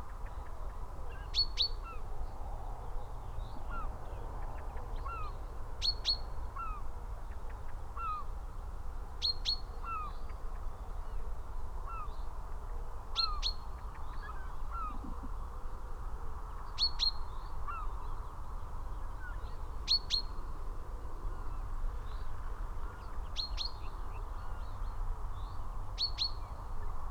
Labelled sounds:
Common Chaffinch (Fringilla coelebs)